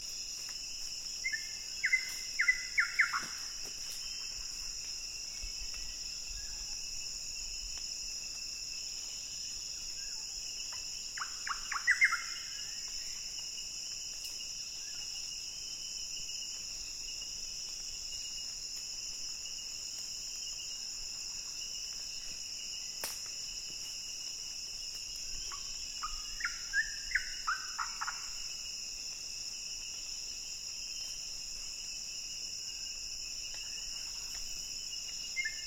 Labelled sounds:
Western Nicator (Nicator chloris)
- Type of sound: song
- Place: Parc National de la Forêt de Taï, Ivory Coast
- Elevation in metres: 130
- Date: 2015-03-05 07:30